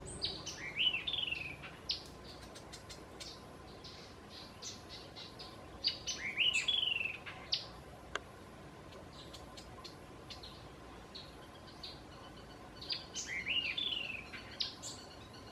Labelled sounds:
White-eyed Vireo (Vireo griseus)
- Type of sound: song
- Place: Lago Sac Peten, finca HarmonyStation, Remate, Petén, Guatemala
- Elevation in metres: 120
- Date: 2016-10-22 13:00